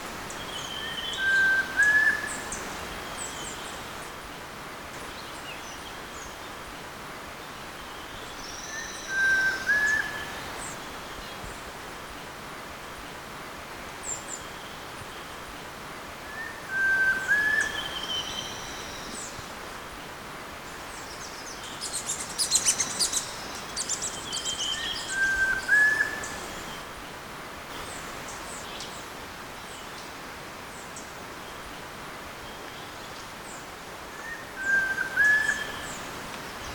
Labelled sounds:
Chestnut-crowned Antpitta (Grallaria ruficapilla)
- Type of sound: song
- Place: Cabañas San Isidro, Cosanga, Napo, Ecuador
- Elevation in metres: 2100
- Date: 2021-09-20 17:00